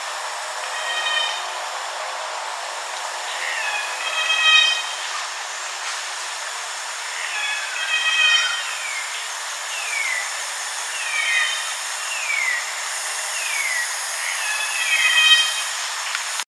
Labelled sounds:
Spangled Drongo (Dicrurus bracteatus)
- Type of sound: song